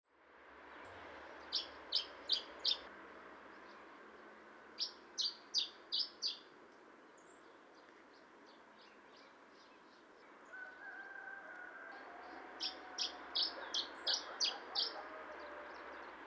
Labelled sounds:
Canary Islands Chiffchaff (Phylloscopus canariensis)
- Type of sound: song
- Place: Erjos, Tenerife, Canarias, Spain
- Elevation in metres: 1000
- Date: 2016-12-26 08:04